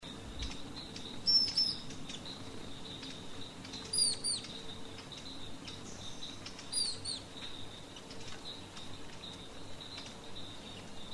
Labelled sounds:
Streak-headed Antbird (Drymophila striaticeps)
- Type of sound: call
- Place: ECOAN Lodge, Abra Patricia, San Martin, Peru
- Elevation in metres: 2000
- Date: 2006-06-02 07:00